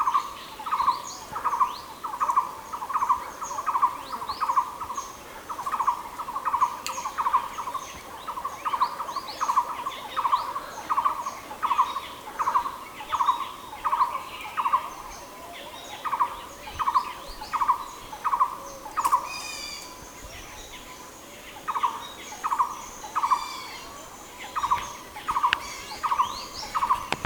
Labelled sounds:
Blue-throated Barbet (Psilopogon asiaticus)
- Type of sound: song